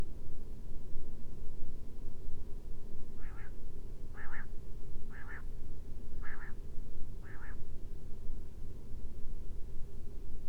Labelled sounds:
Common Quail (Coturnix coturnix)
- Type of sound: nocturnal flight call
- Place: Minnertsga, Waadhoeke, Friesland, Netherlands
- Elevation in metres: 0
- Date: 2023-05-24 01:30